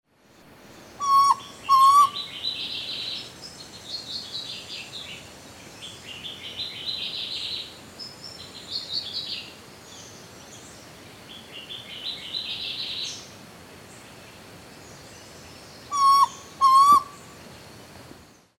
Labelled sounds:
White-throated Antpitta (Grallaria albigula)
- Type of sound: song
- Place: Jujuy: PN Calilegua, Argentina
- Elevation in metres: 1500
- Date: 2000-02-02 07:45
- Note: Tape ref. (B 513-521)